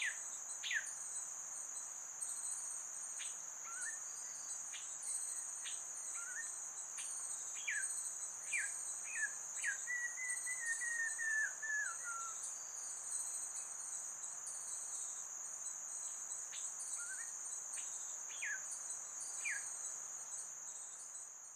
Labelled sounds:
Grey-headed Bristlebill (Bleda canicapillus)